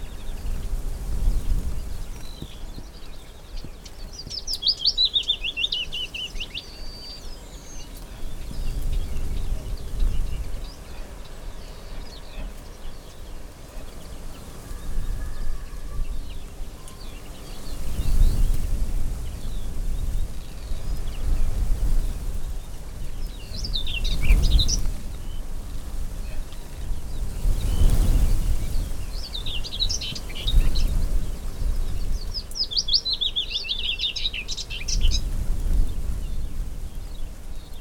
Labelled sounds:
Willow Warbler (Phylloscopus trochilus)
- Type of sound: song